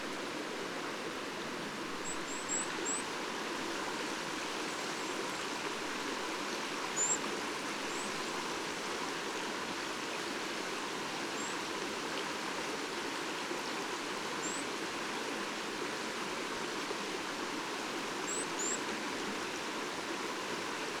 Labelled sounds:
European Crested Tit (Lophophanes cristatus)
- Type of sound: flight call
- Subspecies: mitratus
- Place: Hörschbachschlicht, Baden-Würtenberg, Germany
- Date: 2018-02-14